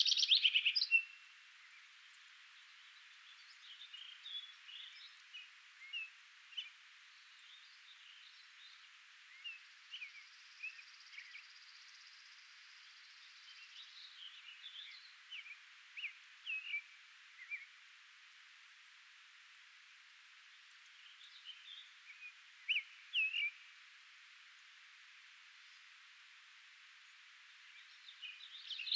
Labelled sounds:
Cassin's Finch (Haemorhous cassinii)
- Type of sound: song